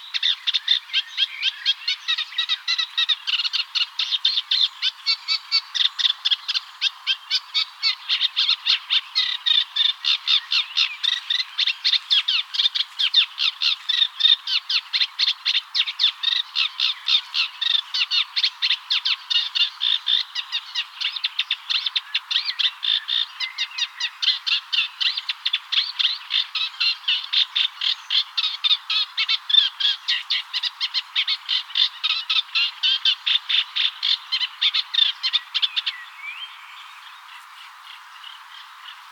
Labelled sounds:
Eurasian Reed Warbler (Acrocephalus scirpaceus)
- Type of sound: song